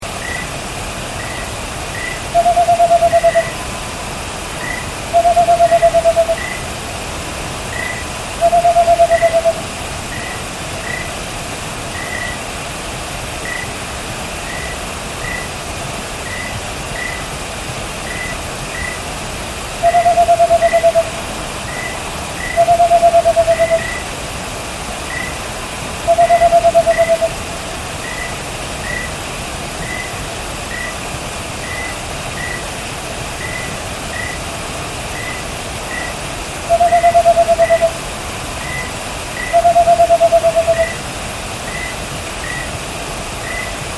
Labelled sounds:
White-throated Screech Owl (Megascops albogularis)
- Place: Popayán, Cauca, Colombia
- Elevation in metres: 2500
- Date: 2021-08-15 23:30